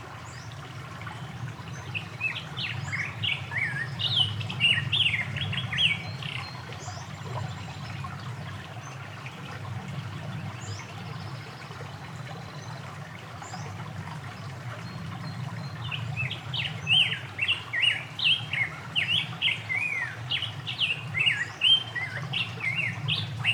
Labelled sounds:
Black-headed Grosbeak (Pheucticus melanocephalus)
- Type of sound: song